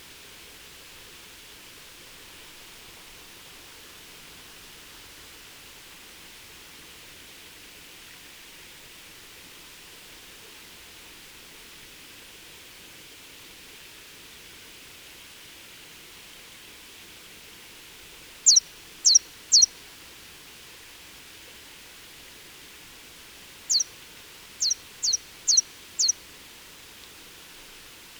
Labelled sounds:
Water Pipit (Anthus spinoletta)